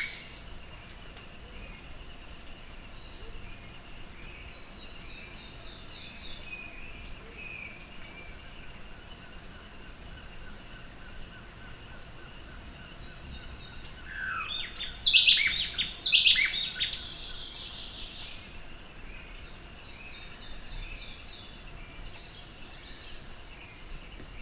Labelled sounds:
Bay Wren (Cantorchilus nigricapillus)